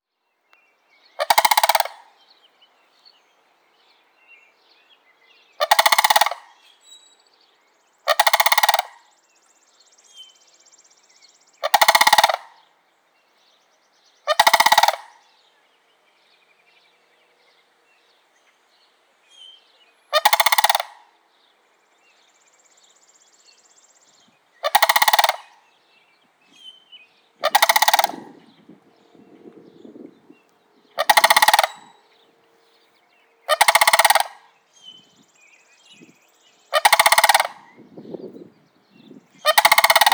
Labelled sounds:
Sandhill Crane (Antigone canadensis)
- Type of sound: call, song
- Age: adult
- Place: Cape Cod (near Barnstable), Barnstable County, Massachusetts, United States
- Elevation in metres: 0
- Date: 2020-06-03 16:30